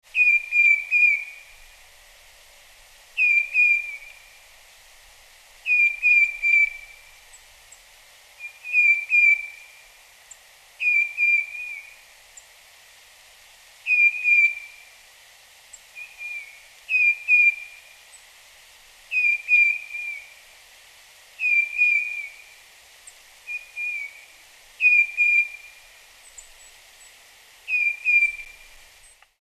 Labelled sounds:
Tufted Titmouse (Baeolophus bicolor)
- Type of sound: song
- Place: Lower Moreland (near Huntingdon Valley), Montgomery, Pennsylvania, United States
- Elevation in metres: 40
- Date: 2013-02-16 07:30